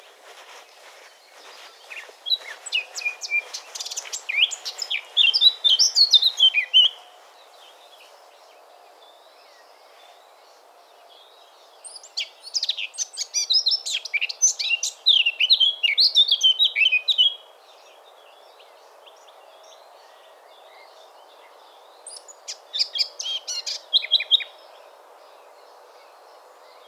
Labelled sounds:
Eurasian Blackcap (Sylvia atricapilla)
- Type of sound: song
- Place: Wellsee, Kiel, Schleswig-Holstein, Germany
- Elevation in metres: 30
- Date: 2022-05-25 07:30
- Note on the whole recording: Editing: High-pass filter, some amplification. Recorder: Olympus LS-12 Microphone: Sennheiser MKE 600 shotgun